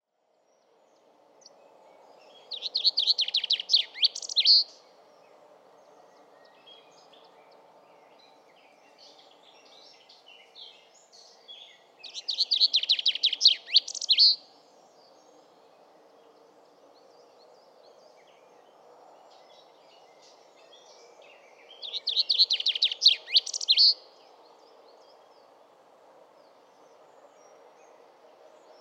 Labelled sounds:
Common Chaffinch (Fringilla coelebs)
- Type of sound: song
- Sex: male
- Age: adult
- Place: Lagoa de Alcaián, Coristanco, A Coruña, Galicia, Spain
- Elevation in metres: 400
- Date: 2024-04-12 19:30
- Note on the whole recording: SNR 51 dB (ISO/ITU)